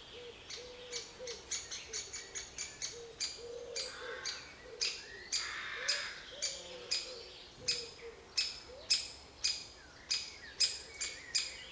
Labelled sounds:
Great Spotted Woodpecker (Dendrocopos major)